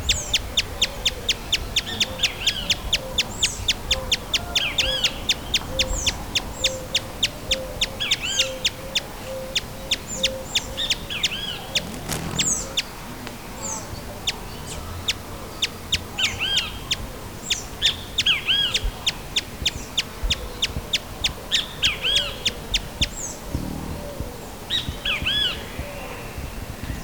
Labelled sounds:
Sombre Hummingbird (Eupetomena cirrochloris)
- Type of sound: song